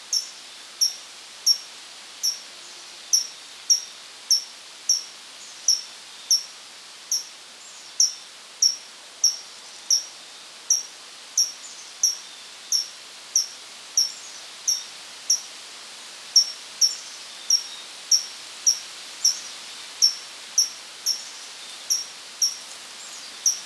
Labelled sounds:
Thick-billed Fox Sparrow (Passerella megarhyncha)
- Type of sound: call
- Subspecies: megarhyncha
- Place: Small Pond, South Lake Road, Inyo County, California, United States
- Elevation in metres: 2800
- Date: 2022-07-06 08:30